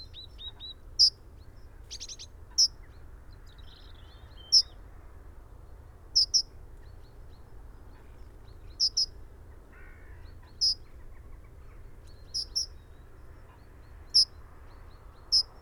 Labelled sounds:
Dunnock (Prunella modularis)
- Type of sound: call